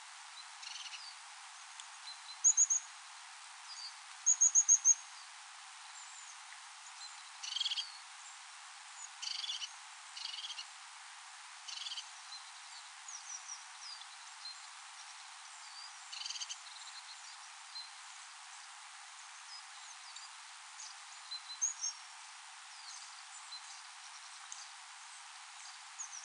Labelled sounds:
European Crested Tit (Lophophanes cristatus)
- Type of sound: alarm call
- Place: Valle de Lecrín (near Lentegí), Granada, Andalusia, Spain
- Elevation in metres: 1200
- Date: 2021-07-18 08:20